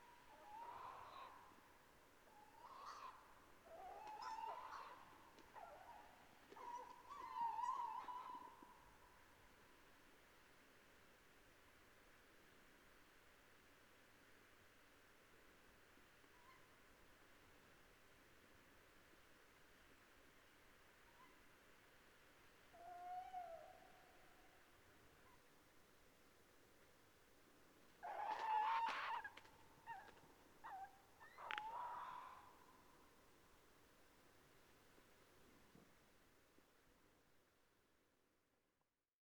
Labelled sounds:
Tawny Owl (Strix aluco)